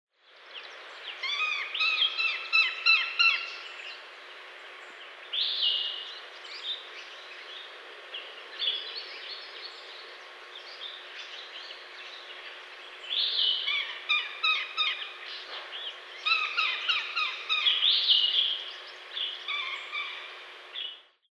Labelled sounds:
Black Sparrowhawk (Accipiter melanoleucus)
- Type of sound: call
- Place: Grootvaderbosch Nature reserve, Western Cape, South Africa
- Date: 2017-09-28 09:00